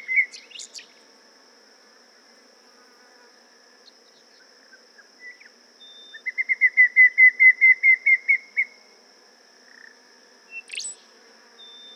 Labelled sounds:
Pallid Cuckoo (Cacomantis pallidus)
- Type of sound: song